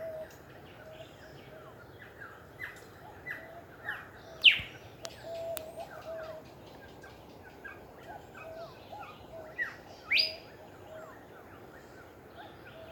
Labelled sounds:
Mangrove Golden Whistler (Pachycephala melanura)
- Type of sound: dawn song